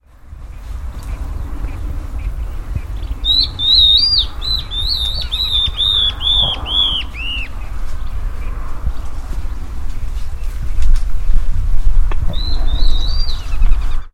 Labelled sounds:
Stripe-backed Antbird (Myrmorchilus strigilatus)
- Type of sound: song
- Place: Exu, Pernambuco, Brazil
- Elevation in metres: 900
- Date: 2013-03-30 10:00